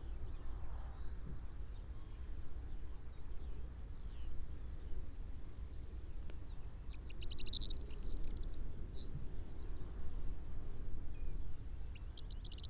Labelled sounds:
Corn Bunting (Emberiza calandra)
- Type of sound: song